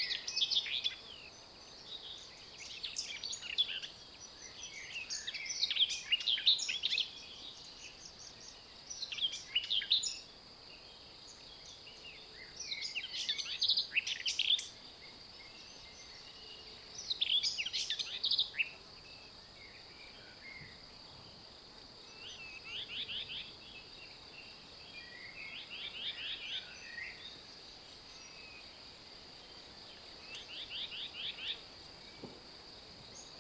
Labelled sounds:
Common Whitethroat (Curruca communis)